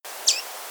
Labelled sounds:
Pallas's Leaf Warbler (Phylloscopus proregulus)
- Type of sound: call
- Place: Baikal Ringing Station, Tankhoy, Irkutsk, Russian Federation
- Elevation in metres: 440
- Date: 2018-05-15 08:34